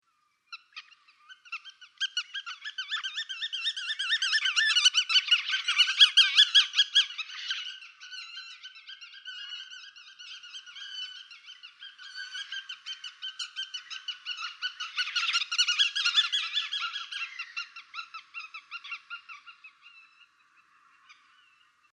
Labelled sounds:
Black-tailed Godwit (Limosa limosa)
- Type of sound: call
- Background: (Achtergrond: Kokmeeuw)
- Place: Uitkerkse polders, West-Vlaanderen, Belgium
- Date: 2007-04-30 08:30